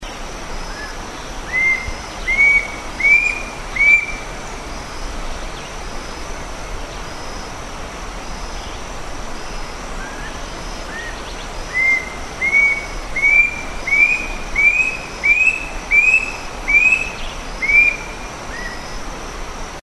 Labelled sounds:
Grey-hooded Attila (Attila rufus)
- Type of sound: song
- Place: Serra do Prata, Sambaqui Rd, S of Morretes, e Paraná, Brazil
- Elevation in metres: 15
- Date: 1998-12-16 09:00